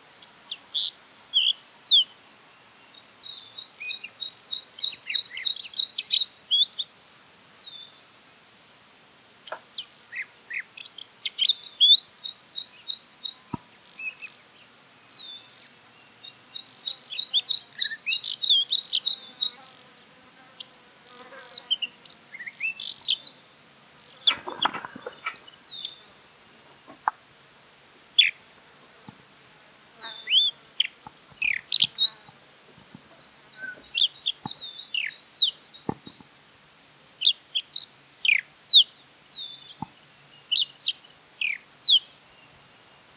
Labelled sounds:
Sabota Lark (Calendulauda sabota)
- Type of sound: song